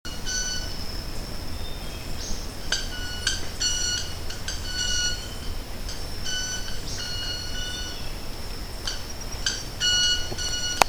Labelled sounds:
Club-winged Manakin (Machaeropterus deliciosus)
- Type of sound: song
- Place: Milpe, Pichincha, Ecuador
- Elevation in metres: 1134
- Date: 2006-12-30 16:25